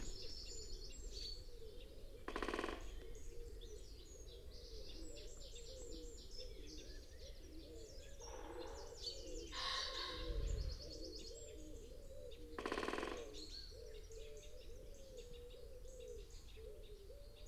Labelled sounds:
Great Spotted Woodpecker (Dendrocopos major)
- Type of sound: drumming
- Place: Ryedale District (near West Lutton), North Yorkshire, England, United Kingdom
- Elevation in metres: 110
- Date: 2016-03-13 06:24